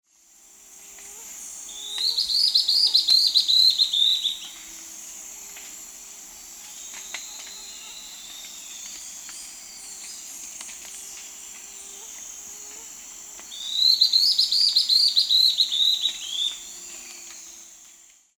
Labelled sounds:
Spotted Antbird (Hylophylax naevioides)
- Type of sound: song
- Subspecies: naevioides
- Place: Esmeraldas: Playa de Oro, village and vicinity, Río Santiago, Ecuador
- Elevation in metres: 130
- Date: 1997-06-08